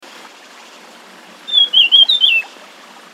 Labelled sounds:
Dusky Fulvetta (Schoeniparus brunneus)
- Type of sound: song
- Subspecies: superciliaris
- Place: Shangrao Shi, Jiangxi Sheng, China
- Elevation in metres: 130
- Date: 2016-05-08 08:53
- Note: This is not the correct location, only general area